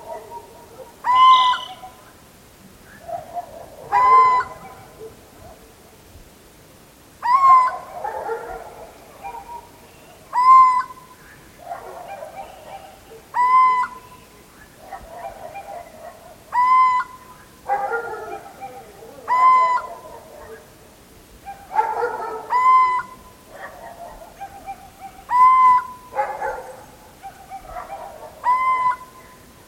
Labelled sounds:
Little Owl (Athene noctua)